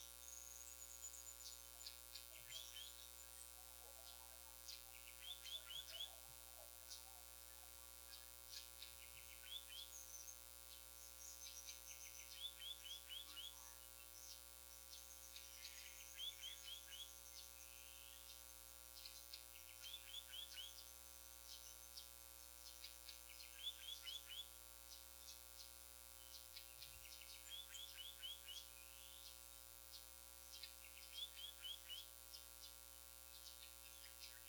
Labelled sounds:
African Yellow Warbler (Iduna natalensis)
- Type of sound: song